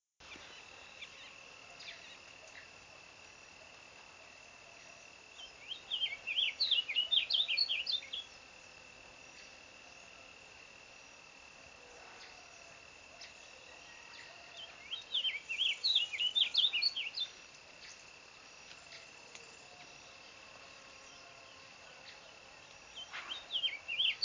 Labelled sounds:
Grey-crowned Yellowthroat (Geothlypis poliocephala)
- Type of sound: song
- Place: Puente Seco, Coatepec, Veracruz, Mexico
- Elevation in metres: 1200
- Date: 2019-07-01 09:40
- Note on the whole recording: Cantando en un arbusto a una altura de 2m, sobre una rama ligeramente expuesta sobre un arroyo casi seco que divide dos cultivos de caña